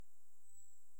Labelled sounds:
Dark Bush-cricket (Pholidoptera griseoaptera)
- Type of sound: calling song
- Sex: male
- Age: adult
- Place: Vaals, Vijlen, Groenenweg, Netherlands
- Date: 2017-09-17 07:00